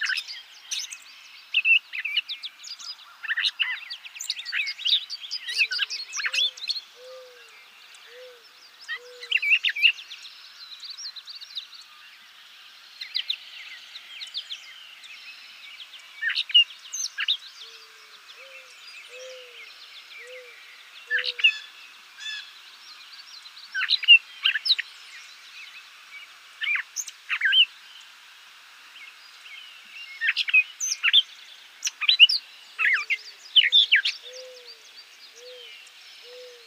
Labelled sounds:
Grey Catbird (Dumetella carolinensis)